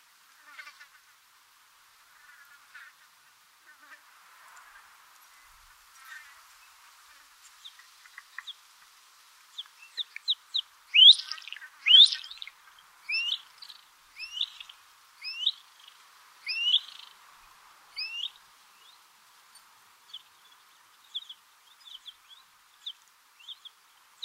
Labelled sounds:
Isabelline Wheatear (Oenanthe isabellina)
- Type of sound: song